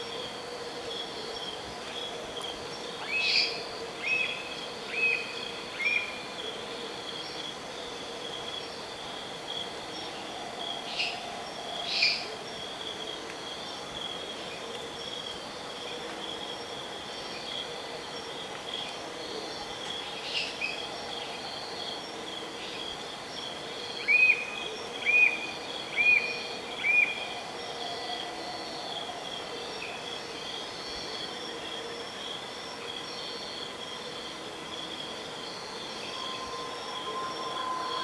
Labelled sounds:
Brigida's Woodcreeper (Hylexetastes brigidai)
- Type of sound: song